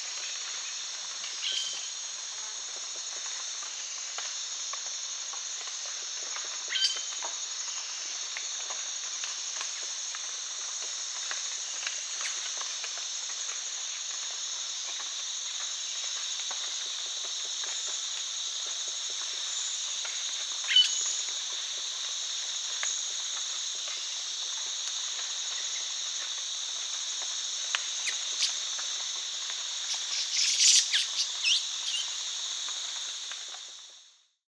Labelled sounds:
Streaked Bulbul (Ixos malaccensis)
- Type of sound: call